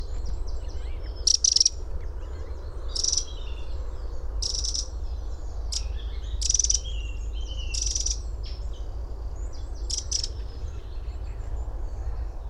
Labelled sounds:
Eurasian Wren (Troglodytes troglodytes)
- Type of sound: alarm call
- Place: Ireland (near Cobh), Cork, County Cork, Ireland
- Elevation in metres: 30
- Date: 2021-03-04 08:00